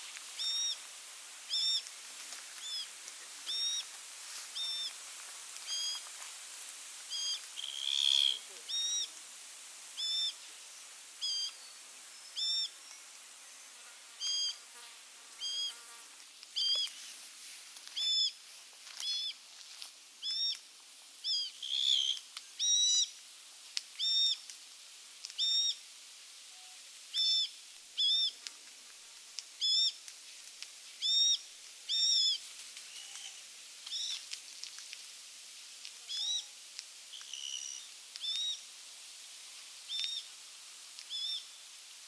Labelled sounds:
Glossy Black Cockatoo (Calyptorhynchus lathami)
- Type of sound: begging call, click sounds made while extracting seeds from Casuarina cones
- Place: Blue Mountains (near Blackheath), Blue Mountains City Council, New South Wales, Australia
- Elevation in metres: 950
- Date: 2019-10-17 07:30
- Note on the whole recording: Begging calls from juvenile. Occasional adult call